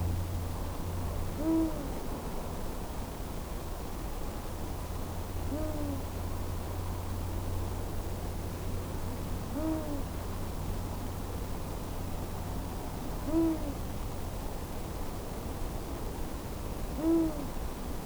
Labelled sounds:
Long-eared Owl (Asio otus)
- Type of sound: song